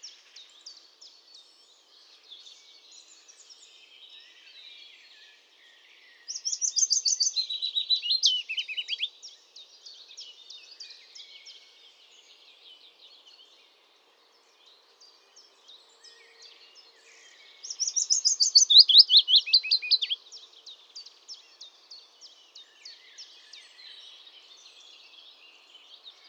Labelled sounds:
Willow Warbler (Phylloscopus trochilus)
- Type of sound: song